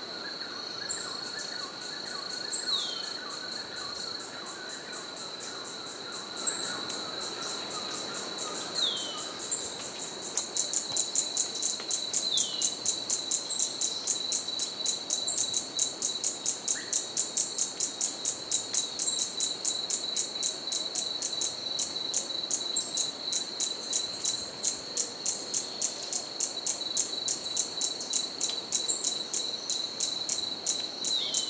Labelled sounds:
Speckled Hummingbird (Adelomyia melanogenys)
- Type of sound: call